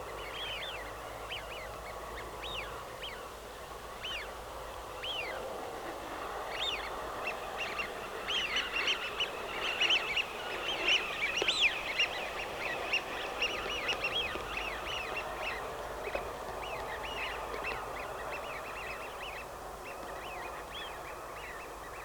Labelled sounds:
Eurasian Wigeon (Mareca penelope)
- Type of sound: flight call, nocturnal flight call
- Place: Tjele, Viborg Municipality, Central Denmark Region, Denmark
- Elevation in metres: 10
- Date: 2022-02-26 20:30